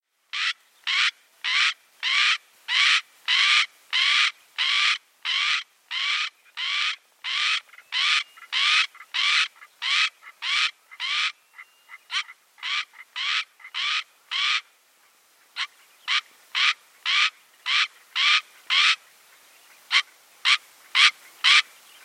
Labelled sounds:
Northern Black Korhaan (Afrotis afraoides)
- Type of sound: song
- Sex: male
- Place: Karoo Gariep Nature Reserve, Hanover, Northern Cape, South Africa
- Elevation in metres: 1300
- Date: 2020-10-17 05:39
- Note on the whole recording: Males Calling early in the morning